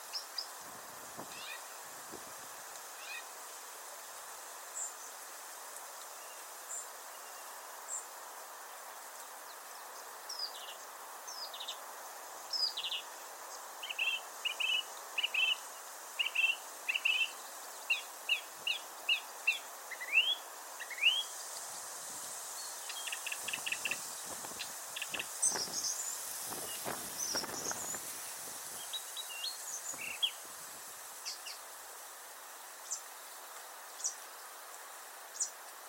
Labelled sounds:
Song Thrush (Turdus philomelos)
- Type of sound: song